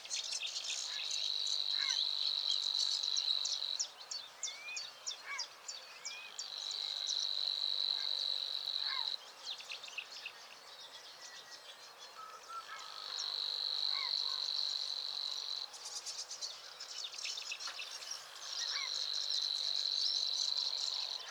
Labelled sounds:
Savi's Warbler (Locustella luscinioides)
- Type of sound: song
- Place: Monegros (near Sariñena), Huesca, Aragón, Spain
- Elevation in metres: 280
- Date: 2016-03-26 07:00